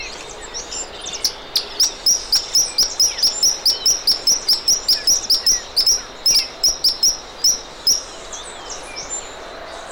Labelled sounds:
Maracaibo Tody-Flycatcher (Todirostrum viridanum)
- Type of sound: duet
- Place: Posada Puente de Piedra, Falcon, Venezuela
- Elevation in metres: 0
- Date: 1997-07-05 06:00
- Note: ID certainty 100%. (Archiv. tape 60 side B track 8 seq. A)